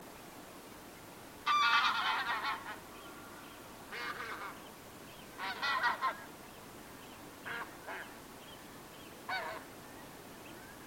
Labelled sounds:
Greylag Goose (Anser anser)
- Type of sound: call
- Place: Kikkertstraat (near De Cocksdorp), Texel, Noord-Holland, Netherlands
- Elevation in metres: 0
- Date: 2018-08-19 02:00